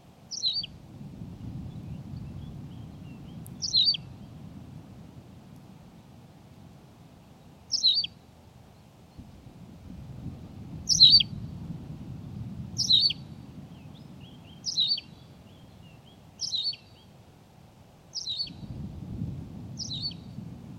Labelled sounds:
Tawny Pipit (Anthus campestris)
- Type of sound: song